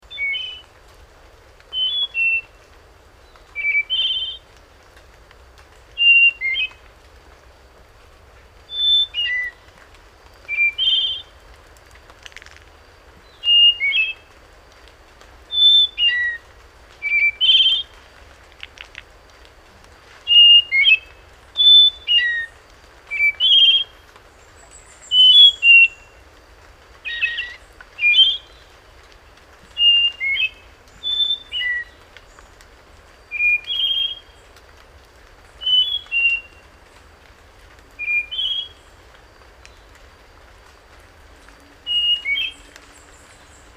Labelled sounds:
Speckled Nightingale-Thrush (Catharus maculatus)
- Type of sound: song
- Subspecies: maculatus
- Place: Cascada de San Rafael, Napo, Ecuador
- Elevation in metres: 1300
- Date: 2010-08-25 06:30
- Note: lots of noise from water dripping in the backgound